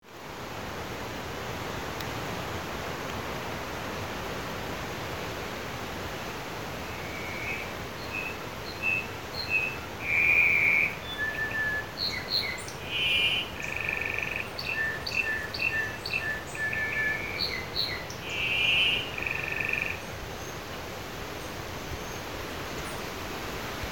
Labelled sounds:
Cuban Solitaire (Myadestes elisabeth)
- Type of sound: song
- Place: La Palma, Pinar del Río, Cuba
- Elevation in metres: 320
- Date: 2018-10-19 09:26